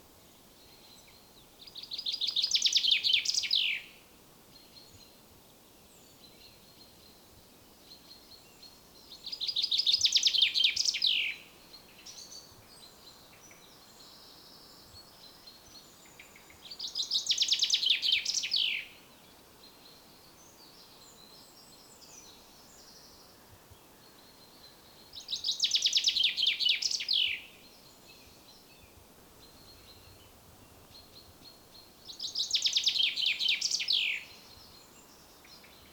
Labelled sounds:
Common Chaffinch (Fringilla coelebs)
- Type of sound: song
- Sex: male
- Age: adult
- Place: Viborg, Viborg Municipality, Central Denmark Region, Denmark
- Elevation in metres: 50
- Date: 2020-03-21 16:29